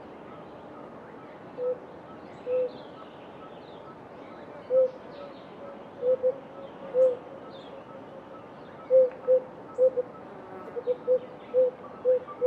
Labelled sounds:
Tambourine Dove (Turtur tympanistria)
- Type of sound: call
- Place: Port Alfred, Western District, Eastern Cape, South Africa
- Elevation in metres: 100
- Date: 2019-04-13 10:00
- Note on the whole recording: Bird heard calling high up on a hillside overlooking a stream from thick bush and trees in autumn